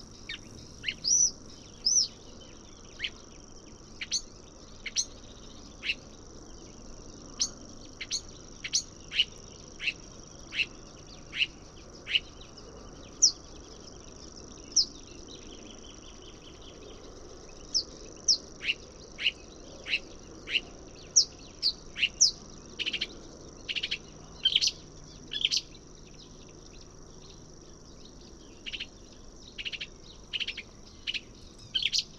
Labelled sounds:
Marsh Warbler (Acrocephalus palustris)